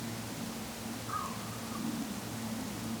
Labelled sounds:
Eurasian Bittern (Botaurus stellaris)
- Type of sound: nocturnal flight call
- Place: Chassey, Côte-d'Or, Bourgogne-Franche-Comté, France
- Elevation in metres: 320
- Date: 2021-11-11 00:25